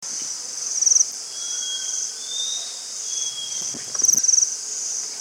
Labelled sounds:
Grey-headed Nigrita (Nigrita canicapillus)
- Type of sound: song
- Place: Ashanti Forest Region, Ghana
- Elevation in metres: 360
- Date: 2013-03-01 16:30